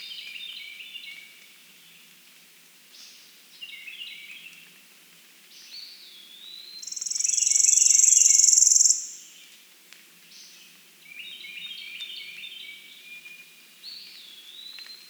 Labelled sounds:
Worm-eating Warbler (Helmitheros vermivorum)
- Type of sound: song